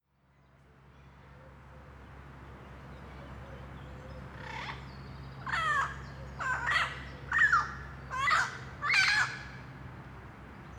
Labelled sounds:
Yellow-headed Amazon (Amazona oratrix)
- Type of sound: call
- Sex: female, male
- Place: Stuttgart, Unterer Schlossgarten, Baden-Württemberg, Germany
- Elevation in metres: 220
- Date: 2018-07-15 10:03
- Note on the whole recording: We are inside the territory of Penelope & Beppo. Mimi & Rodolfo came back to their territory from a foraging trip in Cannstatt and stopped close to the territory border (entering the other pair's territory would have resulted in a fight). Impressing calls start immediately. Distance between pairs 20 - 30 metres. Cut 2 of 2. "Swabian" Yellow-headed Amazon (Amazona oratrix) in Stuttgart / Germany